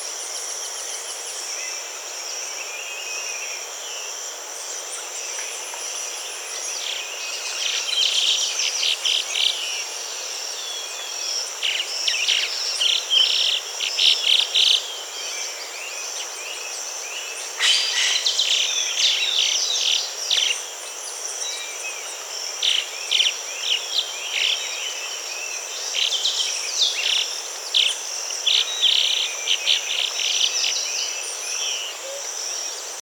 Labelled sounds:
Grey-breasted Martin (Progne chalybea)
- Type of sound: song